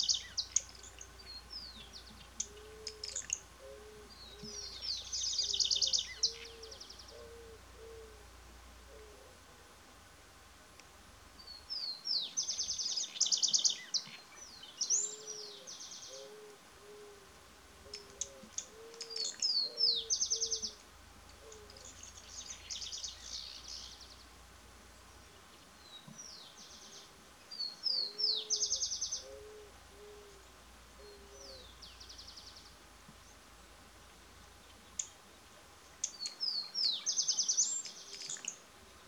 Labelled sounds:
Hudson's Black Tyrant (Knipolegus hudsoni)
- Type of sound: song